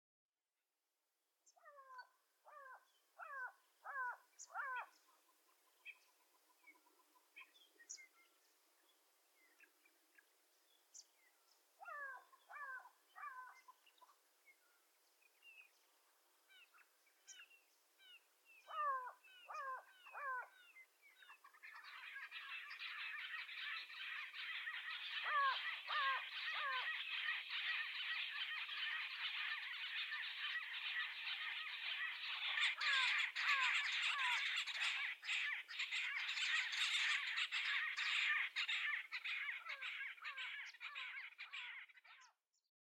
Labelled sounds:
Southern Pied Babbler (Turdoides bicolor)
- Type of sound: call
- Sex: female, male, uncertain
- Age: adult, uncertain
- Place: Pomfret, Bophirima, North West, South Africa
- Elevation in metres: 1100
- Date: 2022-04-12 06:30